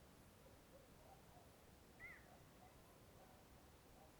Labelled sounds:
Little Bittern (Ixobrychus minutus)
- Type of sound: call
- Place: Gmina Milicz, milicki, Województwo dolnośląskie, Poland
- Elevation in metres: 120
- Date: 2018-08-15 00:23
- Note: Nocturnal recording. Pine forest complex. Probably close to nest